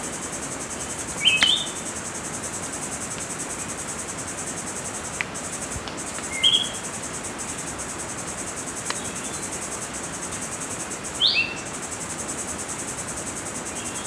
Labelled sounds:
Andean Solitaire (Myadestes ralloides)
- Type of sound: song